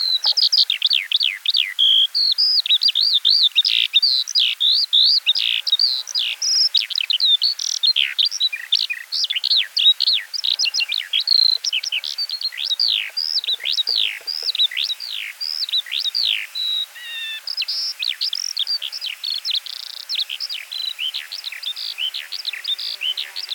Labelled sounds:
Eurasian Skylark (Alauda arvensis)
- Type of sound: song
- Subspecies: arvensis
- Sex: male
- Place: Baden-Württemberg (near Feldberg (Schwarzwald)), Freiburg, Baden-Württemberg, Germany
- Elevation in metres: 1400
- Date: 2017-06-08 09:30
- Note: part of song given during an extended song flight